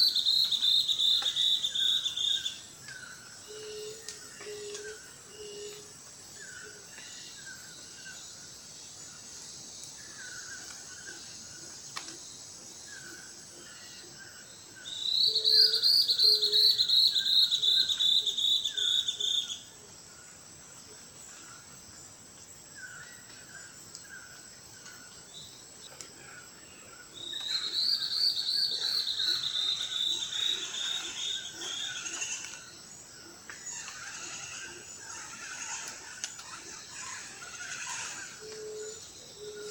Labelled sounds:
Spotted Antbird (Hylophylax naevioides)
- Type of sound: song